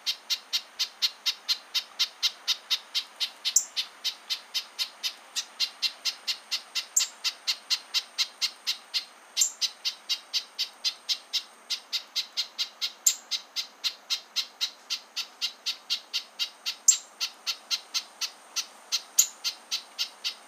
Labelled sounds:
White-eyed Vireo (Vireo griseus)
- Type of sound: alarm call